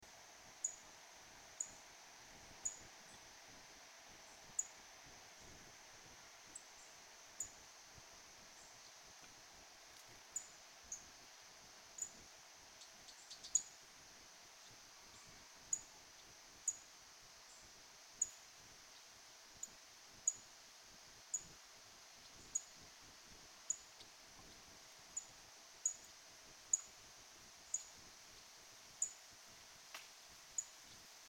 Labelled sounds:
Rufous-capped Warbler (Basileuterus rufifrons)
- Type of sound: call
- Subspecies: rufifrons
- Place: Localidad Sendero Mina de Agua - Carnicería, Mexico
- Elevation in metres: 2000
- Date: 2021-10-30 12:00